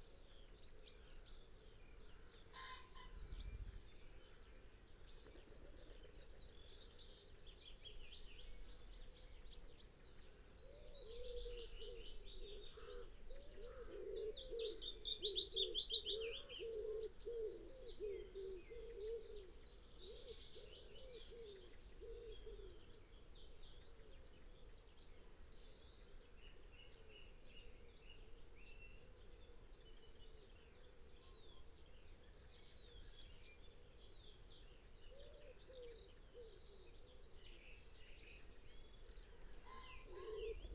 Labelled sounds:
Willow Warbler (Phylloscopus trochilus)
- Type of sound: song